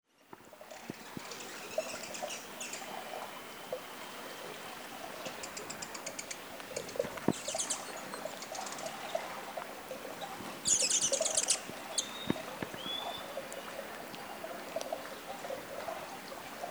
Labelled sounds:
Amazilia Hummingbird (Amazilis amazilia)
- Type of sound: call, song
- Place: Reserva Natural La Ceiba (Zapotillo - Loja) Balsa Real, Ecuador
- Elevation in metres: 460
- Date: 2019-03-15 08:00